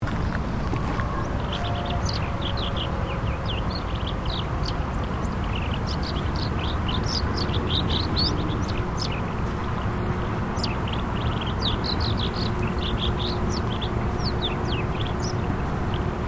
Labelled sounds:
Alpine Pipit (Anthus gutturalis)
- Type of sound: song
- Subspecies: wollastoni
- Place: Grasberg, Freeport, Snow Mts, Papua, Indonesia
- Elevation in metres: 4000
- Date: 2000-07-31 07:10